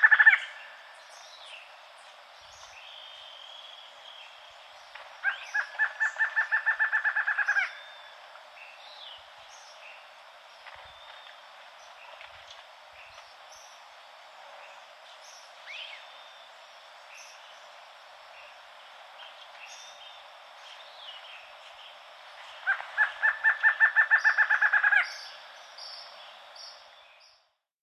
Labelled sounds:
Lined Antshrike (Thamnophilus tenuepunctatus)
- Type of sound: song